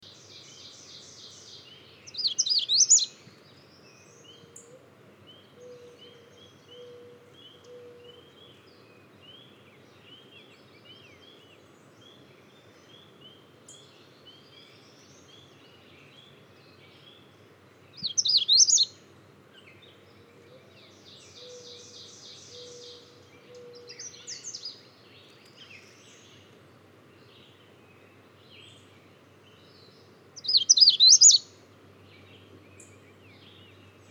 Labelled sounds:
Magnolia Warbler (Setophaga magnolia)
- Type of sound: song
- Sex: male
- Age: adult
- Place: Lancy Brook Wetlands Brookline / Mason, Hillsborough County, New Hampshire, United States
- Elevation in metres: 110
- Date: 2019-05-25 08:30